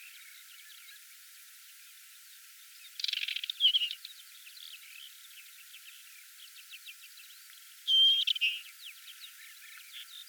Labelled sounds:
Desert Wheatear (Oenanthe deserti)